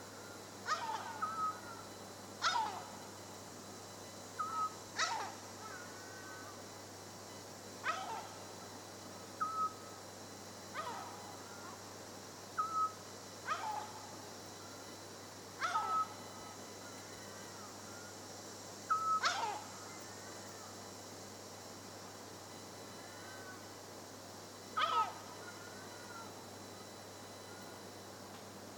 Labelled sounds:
Yellow-legged Gull (Larus michahellis)
- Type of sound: call, nocturnal flight call
- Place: Arrondissement de Toulon (near Hyères), Var, Provence-Alpes-Côte d'Azur, France
- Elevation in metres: 10
- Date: 2022-05-16 23:30